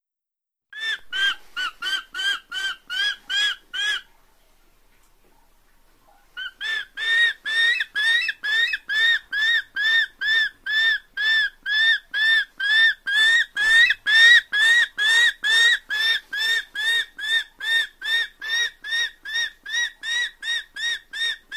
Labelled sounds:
Crested Honey Buzzard (Pernis ptilorhynchus)
- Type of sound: begging call, call
- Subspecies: orientalis
- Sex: female
- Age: juvenile
- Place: Morioka Zoological Park ZOOMO, Morioka City, Iwate Prefecture, Japan
- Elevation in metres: 260
- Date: 2019-11-16
- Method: in net